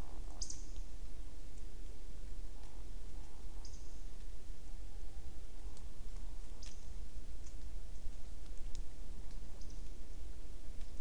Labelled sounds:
Eurasian Woodcock (Scolopax rusticola)
- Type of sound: flight call